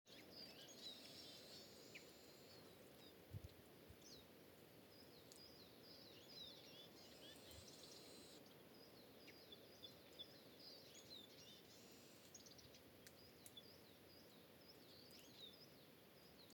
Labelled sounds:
Eurasian Siskin (Spinus spinus)
- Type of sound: song
- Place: Casali del Manco, Province of Cosenza, Calabria, Italy
- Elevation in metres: 1400
- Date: 2023-02-15 15:39